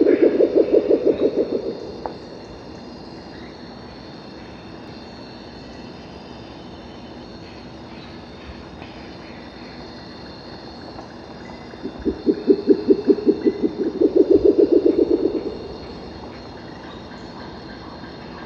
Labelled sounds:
Spectacled Owl (Pulsatrix perspicillata)
- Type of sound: song